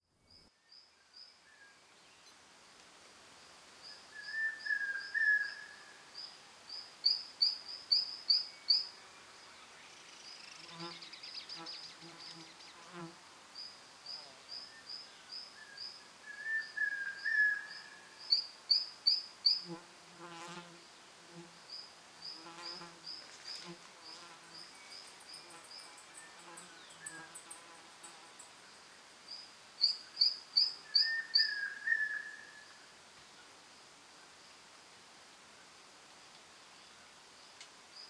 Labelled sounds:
Chestnut-crowned Antpitta (Grallaria ruficapilla)
- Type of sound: song
- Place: Finca La Garantía, Vereda Brisas del Tonce, Chameza, Casanare, Colombia
- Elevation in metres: 1800
- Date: 2015-04-08 08:20